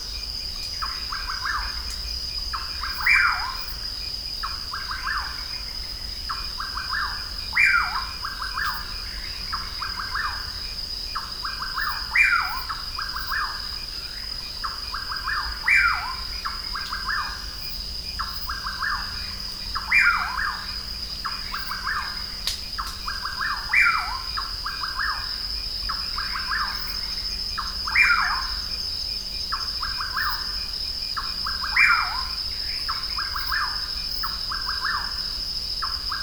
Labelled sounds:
Pauraque (Nyctidromus albicollis)
- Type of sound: song